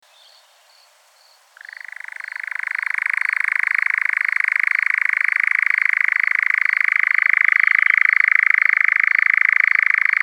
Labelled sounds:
European Nightjar (Caprimulgus europaeus)
- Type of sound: song
- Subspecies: europaeus
- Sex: male
- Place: Forêt de Fontainebleau (near Fontainebleau), Seine-et-Marne, Île-de-France, France
- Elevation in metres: 130
- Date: 2008-05-13 22:30